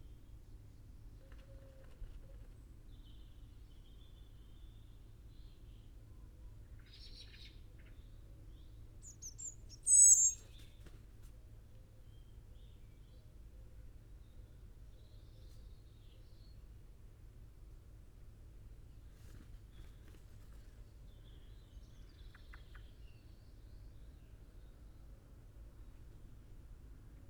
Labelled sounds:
European Robin (Erithacus rubecula)
- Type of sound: song